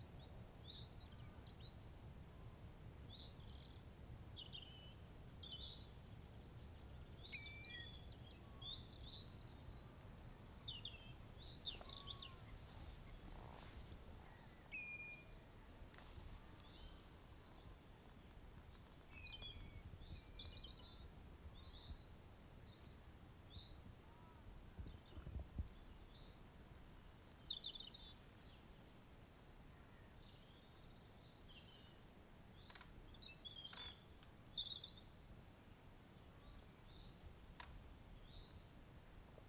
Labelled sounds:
Common Redshank (Tringa totanus)
- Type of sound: call